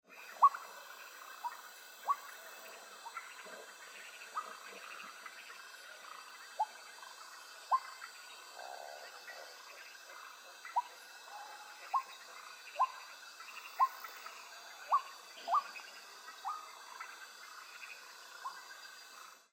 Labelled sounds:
Pauraque (Nyctidromus albicollis)
- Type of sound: call, flight call
- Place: Tipishca Lodge, Madre de Dios, Peru
- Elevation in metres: 220
- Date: 2013-02-19 18:29